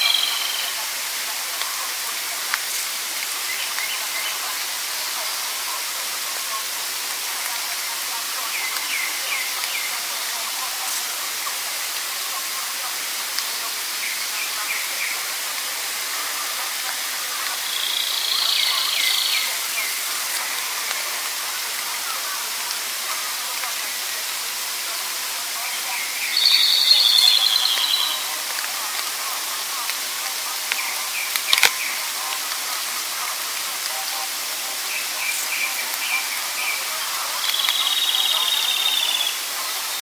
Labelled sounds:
Rufous-tailed Robin (Larvivora sibilans)
- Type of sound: song